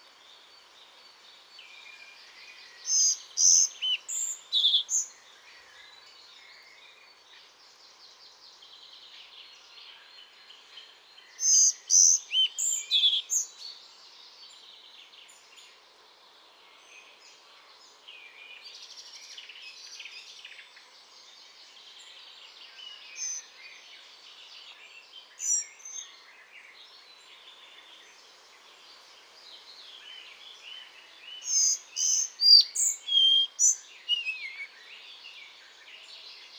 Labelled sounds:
Collared Flycatcher (Ficedula albicollis)
- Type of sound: song